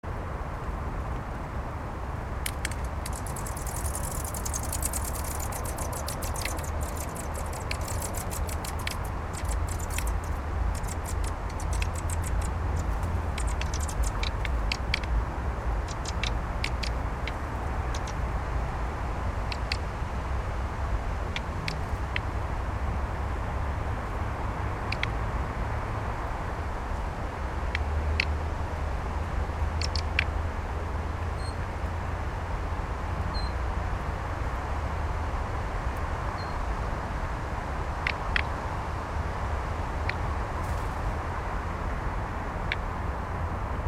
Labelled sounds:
Thrush Nightingale (Luscinia luscinia)
- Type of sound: alarm call, begging call, call
- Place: Botanicheskiy sad (near Cheboksary), Gorod Cheboksary, Chuvashia Republic, Russian Federation
- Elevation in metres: 180
- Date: 2019-06-25 16:30